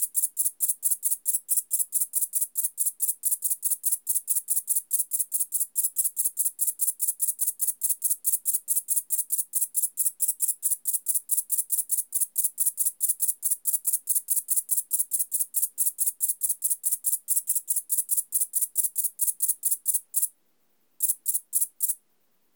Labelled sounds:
Liara magna
- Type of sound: calling song